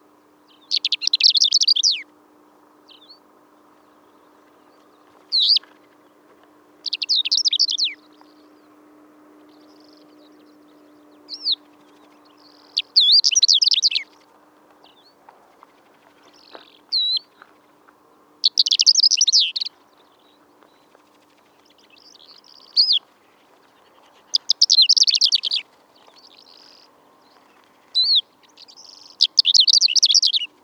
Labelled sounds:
Greater Short-toed Lark (Calandrella brachydactyla)
- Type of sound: song